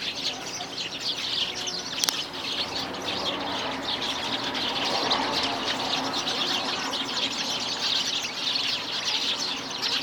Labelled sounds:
Eurasian Tree Sparrow (Passer montanus)